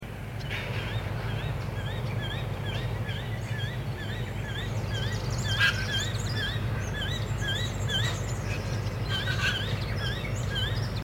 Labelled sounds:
Noisy Miner (Manorina melanocephala)
- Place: Royal Park (near Parkville), Melbourne City, Victoria, Australia
- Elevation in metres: 40
- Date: 2021-08-19 08:30